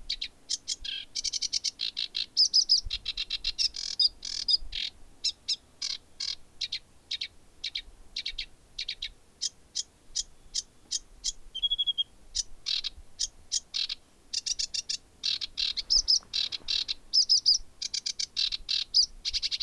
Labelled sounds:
Sedge Warbler (Acrocephalus schoenobaenus)